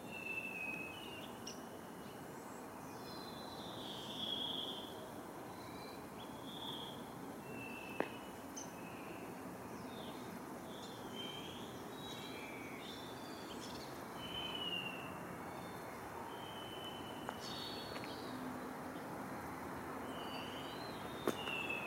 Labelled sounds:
Varied Thrush (Ixoreus naevius)